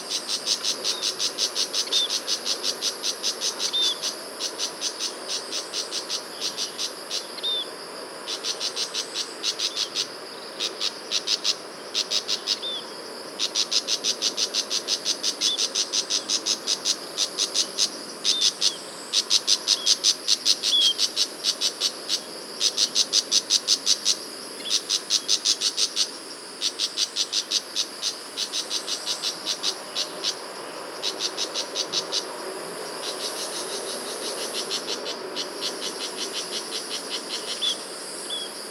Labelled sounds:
Brown Shrike (Lanius cristatus)
- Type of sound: call